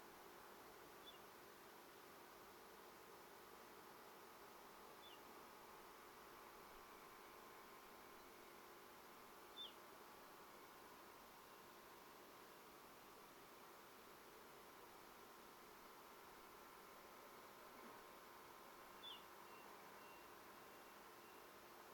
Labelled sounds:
Little Ringed Plover (Charadrius dubius)
- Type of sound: nocturnal flight call
- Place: Jarrow, County Durham, Great Britain, United Kingdom
- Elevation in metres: 30
- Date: 2020-05-20 01:06